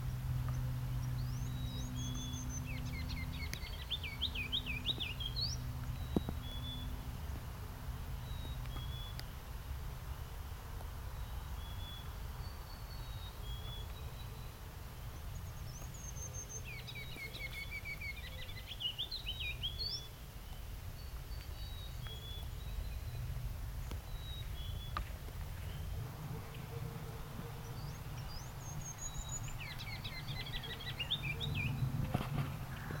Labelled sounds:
Ruby-crowned Kinglet (Corthylio calendula)
- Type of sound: song
- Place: Walpole (near Norfolk), Norfolk County, Massachusetts, United States
- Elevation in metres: 40
- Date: 2020-03-28 09:30